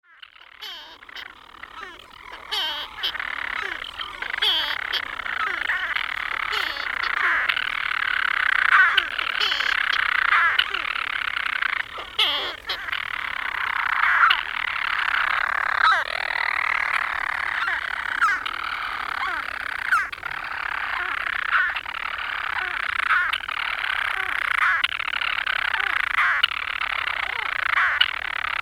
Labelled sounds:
European Storm Petrel (Hydrobates pelagicus)
- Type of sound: In nest hole, song
- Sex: male
- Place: Skokholm Island, Pembrokeshire, Wales, United Kingdom
- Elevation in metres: 30
- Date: 2016-05-17 00:30
- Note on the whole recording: During the night the males are heard singing in the nest burrow. This nest is in the eastern old garden stone-wall surrounding the Skokholm farmhouse